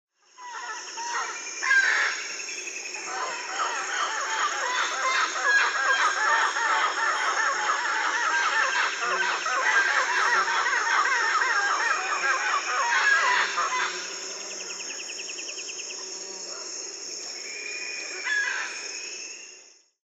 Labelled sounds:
Red-throated Caracara (Ibycter americanus)
- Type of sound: call
- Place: Mozeskreek area, W Suriname, Suriname
- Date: 2014-03-13 07:00